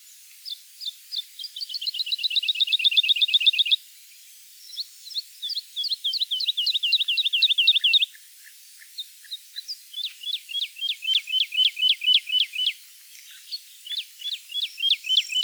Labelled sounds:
Woodlark (Lullula arborea)
- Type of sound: song
- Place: Montaud, Hérault, Occitanie, France
- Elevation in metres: 120
- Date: 2017-05-27 09:00